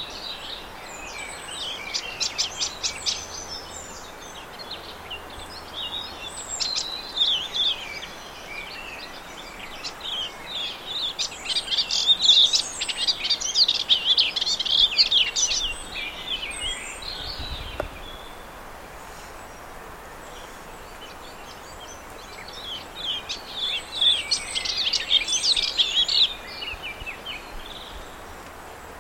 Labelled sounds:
Melodious Warbler (Hippolais polyglotta)
- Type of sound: song